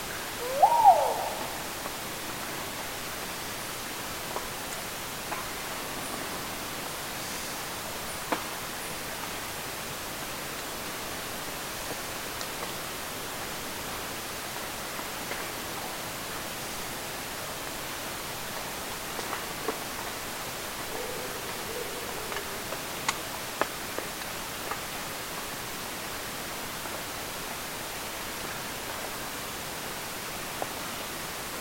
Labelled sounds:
African Wood Owl (Strix woodfordii)
- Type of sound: call
- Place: Dibililo camp, Mafwemiro forest, Mpwapwa, Dodoma Region, Tanzania
- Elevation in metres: 1972
- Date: 2019-06-05 05:21